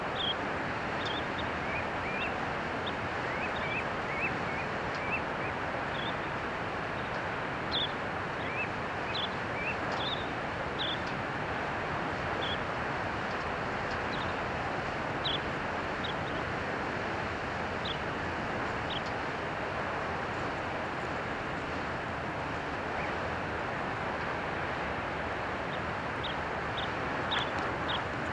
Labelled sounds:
Curlew Sandpiper (Calidris ferruginea)
- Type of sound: nocturnal flight call
- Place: Cost ar Reun, Ouessant, Finistère, Bretagne, France
- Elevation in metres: 20
- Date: 2019-09-22 02:00